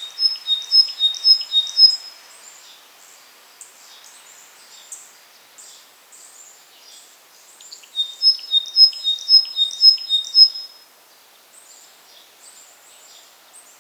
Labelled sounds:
Forest Wagtail (Dendronanthus indicus)
- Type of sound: song